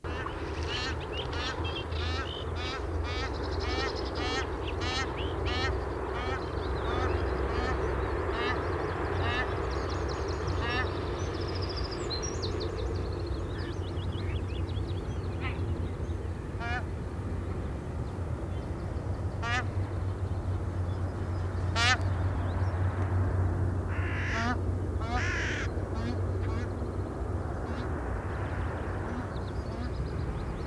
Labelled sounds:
Bar-headed Goose (Anser indicus)
- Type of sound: call, flight call
- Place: Houghton Regis, Central Bedfordshire, England, United Kingdom
- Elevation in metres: 120
- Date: 1995-05-04
- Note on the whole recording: Bar-headed goose call ... not filtered ... parabolic ... background noise ... the bird roamed the county often associating with a pair of canada geese ... just for the history ... this was once an SSI ... site of scientific interest ... which really meant nothing in the way of protection or funding ... it was one of the few places in the the south east where water stood on chalk ... sadly no more ... recorded from cassette to reel to reel to SDHC ... recorded early morning